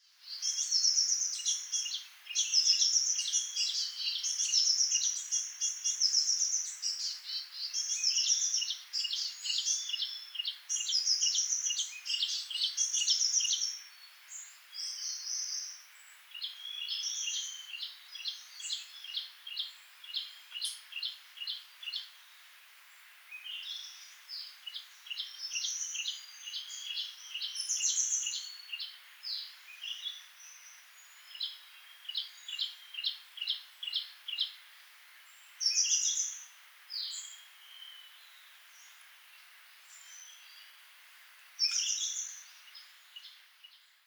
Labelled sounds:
White-bellied Erpornis (Erpornis zantholeuca)
- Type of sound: call
- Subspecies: tyrannulus
- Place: Nam Kat Yorla Pa (waterfall road), Oudomxay, Laos
- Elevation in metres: 800
- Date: 2021-03-07 08:00